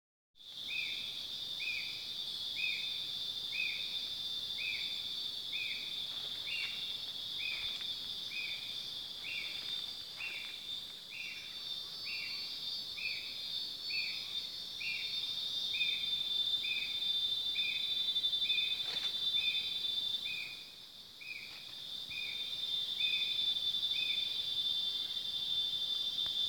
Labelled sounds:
Crested Eagle (Morphnus guianensis)
- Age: juvenile
- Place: Iturralde, Departamento de La Paz, Bolivia
- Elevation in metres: 280
- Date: 2016-08-15 04:00
- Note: See notes of recording XC87281 recorded in the same site one year later